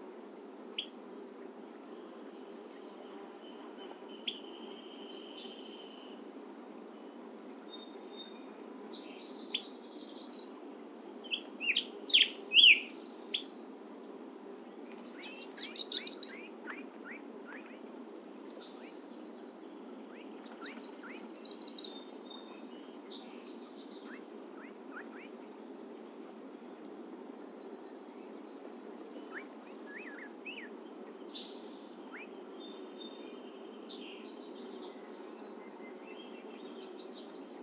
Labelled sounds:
Black-headed Grosbeak (Pheucticus melanocephalus)